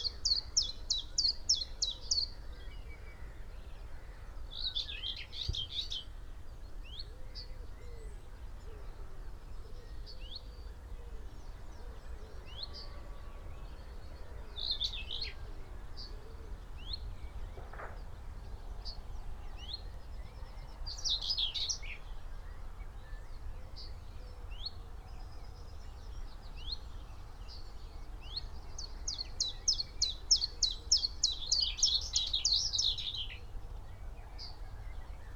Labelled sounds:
Common Chiffchaff (Phylloscopus collybita)